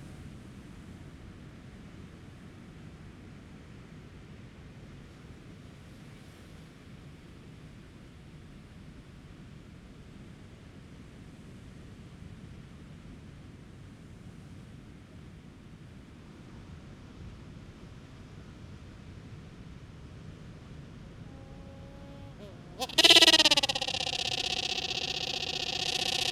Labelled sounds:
Grey Petrel (Procellaria cinerea)
- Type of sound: song